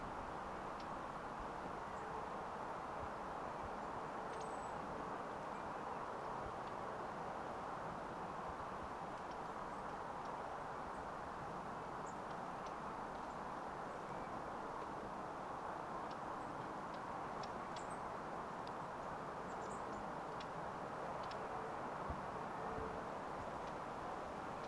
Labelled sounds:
Long-tailed Tit (Aegithalos caudatus)
- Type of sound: call, flight call
- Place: Port Meadow, Oxfordshire, England, United Kingdom
- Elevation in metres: 60
- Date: 2020-11-12 14:02
- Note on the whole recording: Comments: A feeding part of long-tailed tits with some Eurasian blue tits and goldcrests. Recording modifications: No edits. Recorded using Olympus LS-P1. Habitat (inc. vegetation and level): A copse among meadows. Birds moving in the canopy of rowans and oaks. Behaviour: Bird feeding and moving around. Sex (with ID cues): N/A. Weather and other conditions: Sunny afternoon. Comments on other birds: None